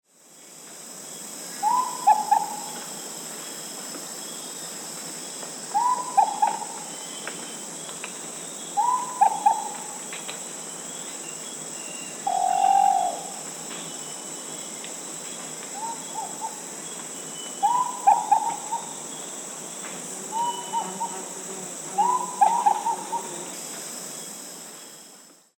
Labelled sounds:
Dusky Pigeon (Patagioenas goodsoni)
- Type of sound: call, song
- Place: Esmeraldas: Playa de Oro, village and vicinity, Río Santiago, Ecuador
- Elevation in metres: 60
- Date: 1998-01-21